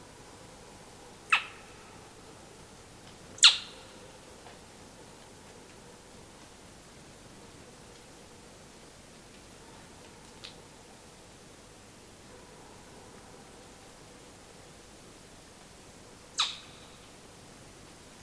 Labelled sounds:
Boreal Owl (Aegolius funereus)
- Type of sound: call
- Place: Põlde (near Kaasiku), Saue Parish, Harju maakond, Estonia
- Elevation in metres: 40
- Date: 2020-10-17 03:00
- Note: Sound was first unknown, but quite soon it was identified by others as a Aegolius funereus. Thanks!